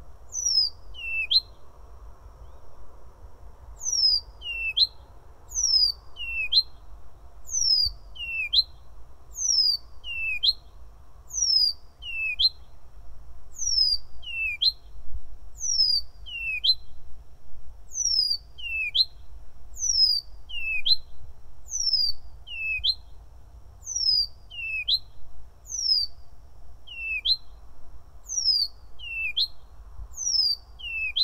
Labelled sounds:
Blyth's Reed Warbler (Acrocephalus dumetorum)